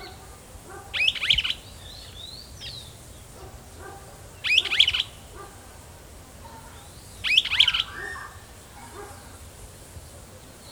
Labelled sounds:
Streaked Flycatcher (Myiodynastes maculatus)
- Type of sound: dawn song